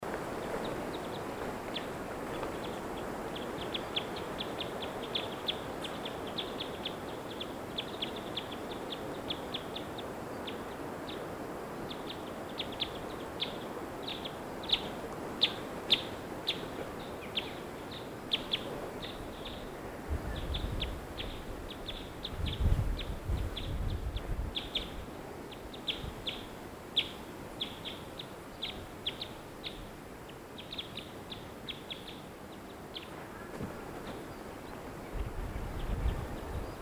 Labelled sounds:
Red Crossbill (Loxia curvirostra)
- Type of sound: flight call
- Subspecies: guillemardi
- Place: Troodos, Limassol, Cyprus
- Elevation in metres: 1700
- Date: 2019-10-30 14:20
- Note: Flight calls from four birds, listed here as race guillemardi based on location. Sonogram does look rather similar to proposed call-type S3, albeit beginning with a low energy upstroke element. Any comments are welcome